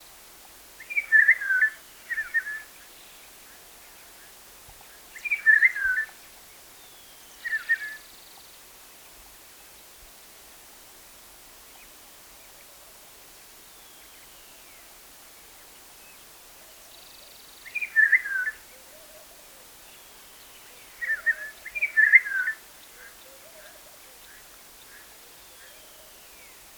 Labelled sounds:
Herero Chat (Namibornis herero)
- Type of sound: song
- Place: Spitzkoppe, Namibia
- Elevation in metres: 1100
- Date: 2018-11-01 06:00